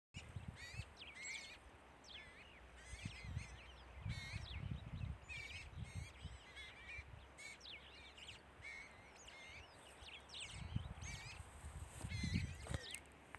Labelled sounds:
Rufous-tailed Weaver (Histurgops ruficauda)
- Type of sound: call
- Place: Nanja dam, Monduli, Arusha Region, Tanzania
- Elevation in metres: 1400
- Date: 2020-02-11